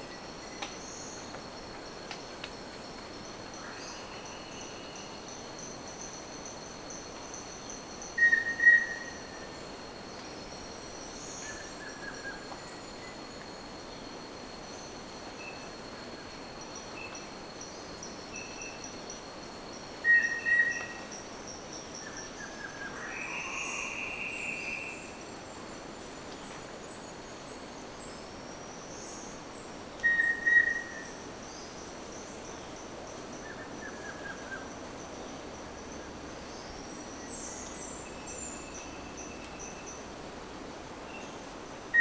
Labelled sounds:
Yellow-breasted Antpitta (Grallaria flavotincta)
- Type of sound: song